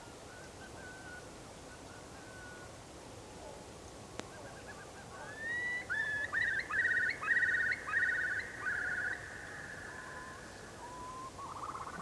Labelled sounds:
Eurasian Curlew (Numenius arquata)
- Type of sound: call, song
- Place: Plougastel-Daoulas, Finistère, Bretagne, France
- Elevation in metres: 10
- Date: 2021-01-06 19:53